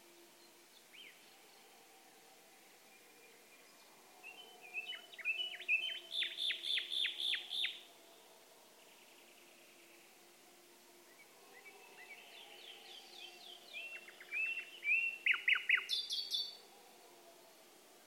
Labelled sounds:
Common Nightingale (Luscinia megarhynchos)
- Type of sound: song